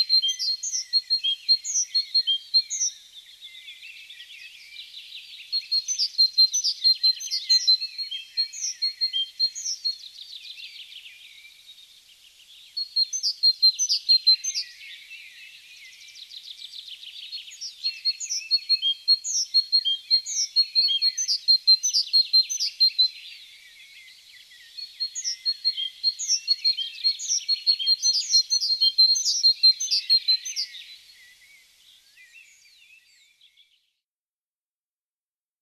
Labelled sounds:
Great Tit (Parus major)